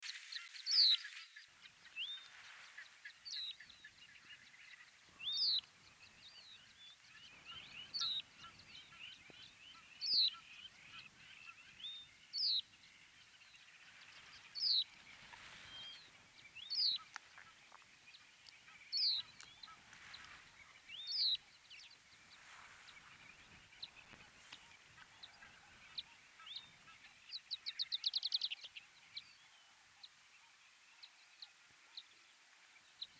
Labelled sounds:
Red-capped Lark (Calandrella cinerea)
- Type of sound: song, flight display
- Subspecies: cinerea
- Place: Wakkerstroom "Lark Loop", Pixley Ka Seme Local Municipality, Eastvaal District Council, Mpumalanga, South Africa
- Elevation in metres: 1900
- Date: 2019-11-02 08:39